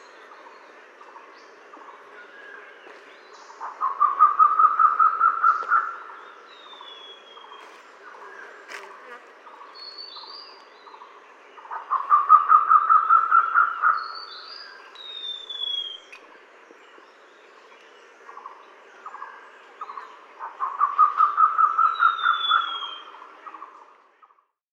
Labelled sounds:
Grey Peacock-Pheasant (Polyplectron bicalcaratum)
- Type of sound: call